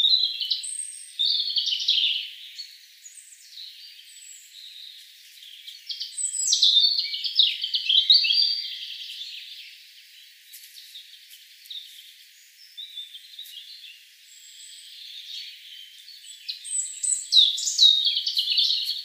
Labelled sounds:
European Robin (Erithacus rubecula)
- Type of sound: song